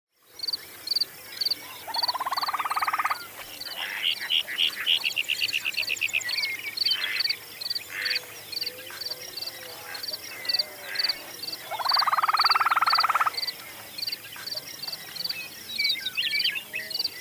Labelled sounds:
Upland Sandpiper (Bartramia longicauda)
- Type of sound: call
- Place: Grand River National Grasslands, Dakota Prairie, Hudgins (near Lemmon), Perkins County, South Dakota, United States
- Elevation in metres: 700
- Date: 2015-05-27 09:20